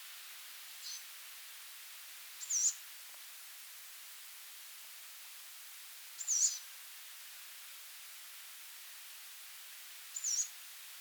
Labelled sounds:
Tawny Owl (Strix aluco)